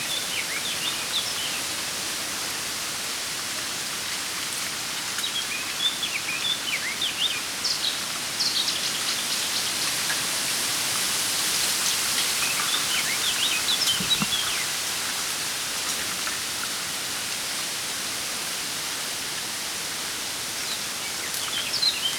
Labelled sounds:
Eurasian Blackcap (Sylvia atricapilla)
- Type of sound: song
- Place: Santiago (near Tavira), Tavira, Faro, Portugal
- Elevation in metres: 10
- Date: 2019-04-04 19:38
- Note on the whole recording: Zoom H1n - Built-in microphones Dia ventoso. Windy day